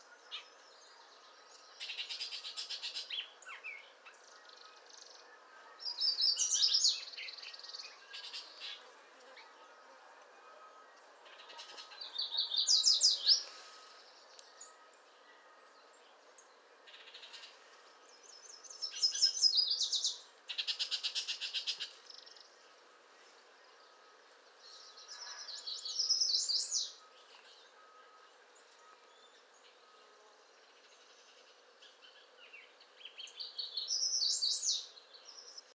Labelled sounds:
Bullock's Oriole (Icterus bullockii)